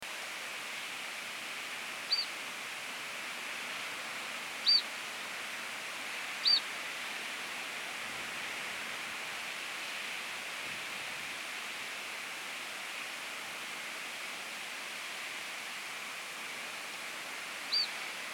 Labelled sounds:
Drakensberg Rockjumper (Chaetops aurantius)
- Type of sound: call, song
- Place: Sani Pass road switchbacks, Maloti-Drakensberg Park (near Mkhomazi Wilderness area), East Griqualand, KwaZulu-Natal, South Africa
- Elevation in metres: 2700
- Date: 2019-11-11 11:41